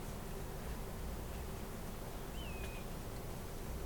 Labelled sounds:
European Golden Plover (Pluvialis apricaria)
- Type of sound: nocturnal flight call
- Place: Great Britain (near Alfreton), Derbyshire, England, United Kingdom
- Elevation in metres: 140
- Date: 2020-11-09 03:26